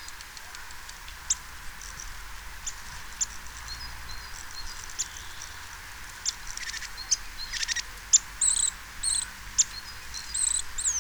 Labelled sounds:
Eurasian Nuthatch (Sitta europaea)
- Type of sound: song